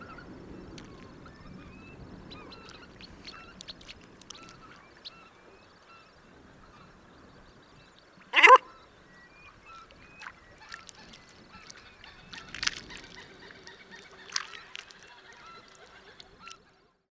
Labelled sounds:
Baikal Teal (Sibirionetta formosa)
- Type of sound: call